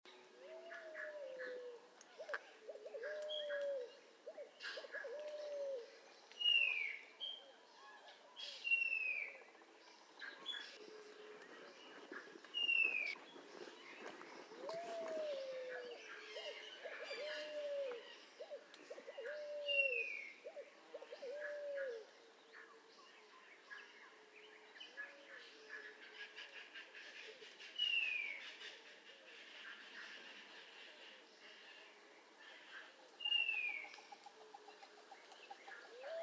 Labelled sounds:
Red-billed Pigeon (Patagioenas flavirostris)
- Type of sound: song
- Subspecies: restricta
- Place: Cañón Cieneguilla, Alamos, Sonora, MX, Mexico
- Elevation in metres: 400
- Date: 2018-07-22 07:22
- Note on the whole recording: first song thought not to be a fragment; interval shortened by about five minutes at 0:47, might not be the same bird